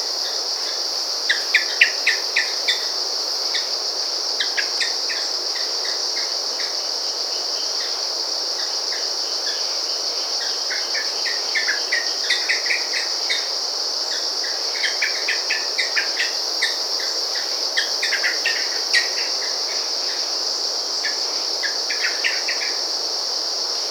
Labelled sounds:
Chestnut-bellied Thrush (Turdus fulviventris)
- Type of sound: call